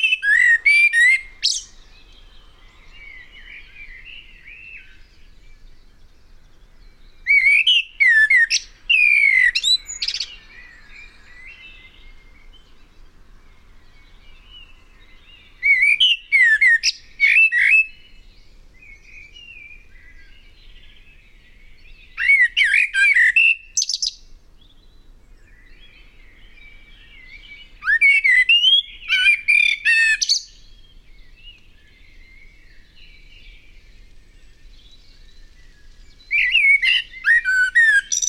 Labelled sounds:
Common Blackbird (Turdus merula)
- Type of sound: song